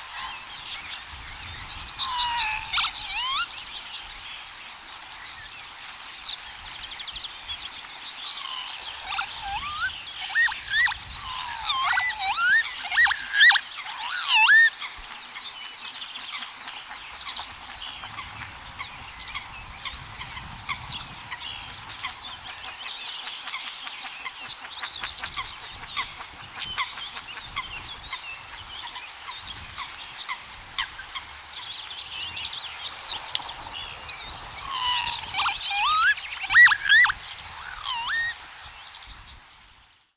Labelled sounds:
Northern Lapwing (Vanellus vanellus)
- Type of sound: call